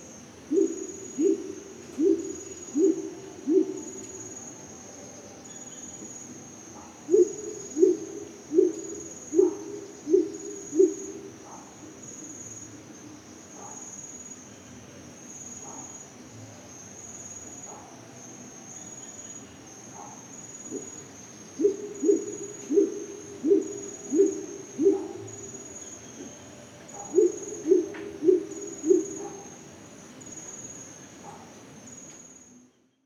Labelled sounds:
Barking Imperial Pigeon (Ducula latrans)
- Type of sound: song